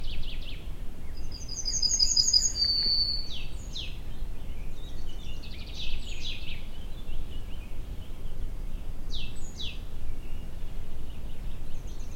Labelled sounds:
Yellowhammer (Emberiza citrinella)
- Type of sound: song
- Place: Gmina Stronie Śląskie, kłodzki, Województwo dolnośląskie, Poland
- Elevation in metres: 700
- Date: 2018-06-13 08:00